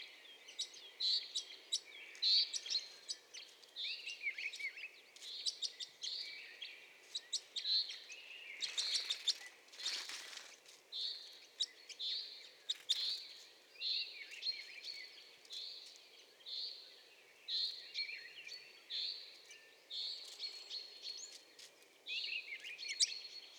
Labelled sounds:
Red Crossbill (Loxia curvirostra)
- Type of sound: flight call